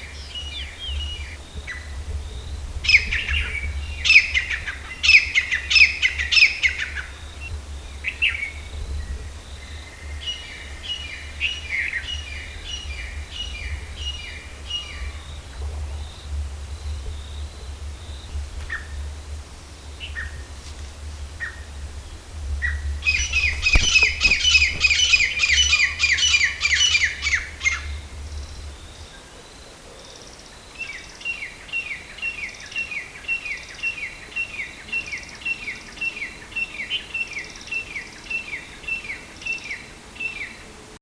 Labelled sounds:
Grey Francolin (Ortygornis pondicerianus)
- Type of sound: call